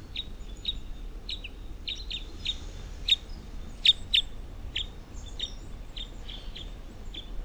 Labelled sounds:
Red Crossbill (Loxia curvirostra)
- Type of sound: flight call
- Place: Arrondissement d'Argentan (near Champsecret), Orne, Normandy, France
- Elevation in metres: 260
- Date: 2023-12-08 11:39